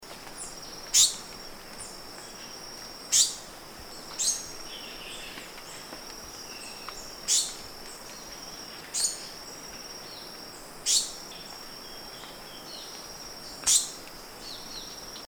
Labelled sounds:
Black-cheeked Gnateater (Conopophaga melanops)
- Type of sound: call
- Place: Ubatuba, São Paulo, Brazil
- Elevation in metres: 70
- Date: 2020-02-17 07:30